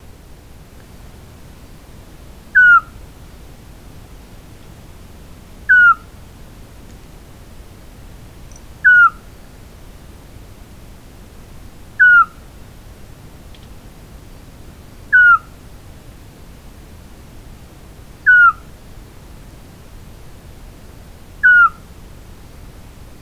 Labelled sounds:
Eurasian Scops Owl (Otus scops)
- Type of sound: song
- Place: Faz Fato, Tavira, Faro, Portugal
- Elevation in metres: 240
- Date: 2020-04-26 23:30